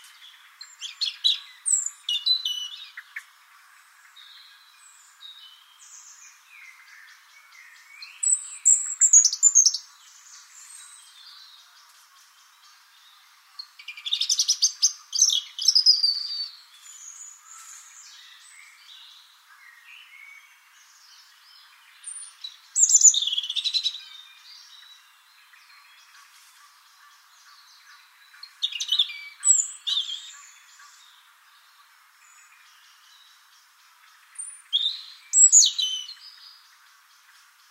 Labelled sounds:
European Robin (Erithacus rubecula)
- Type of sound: song